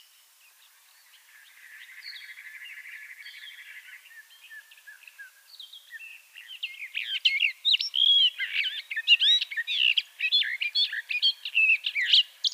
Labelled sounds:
Grey Thrasher (Toxostoma cinereum)
- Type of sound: song